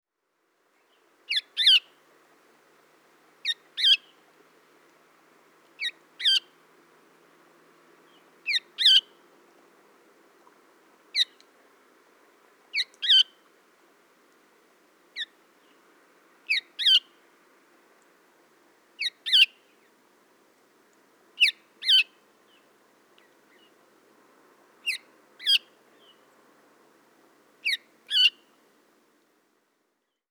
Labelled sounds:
Tenerife Blue Chaffinch (Fringilla teydea)
- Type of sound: call
- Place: Orotava Valley (near Los Realejos), Santa Cruz de Tenerife, Canary Islands, Spain
- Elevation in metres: 2000
- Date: 2003-03-20 11:30